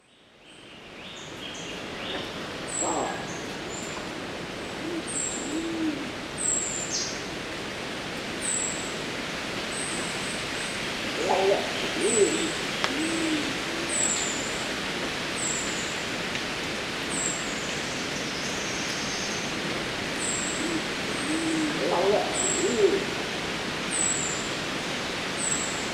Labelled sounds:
Wompoo Fruit Dove (Ptilinopus magnificus)
- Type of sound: call
- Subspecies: keri
- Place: Daintree National Park (near Kimberley), Queensland, Australia
- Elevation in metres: 160
- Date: 2013-11-02 08:00
- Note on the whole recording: Typical calls along with various gurgles & quacks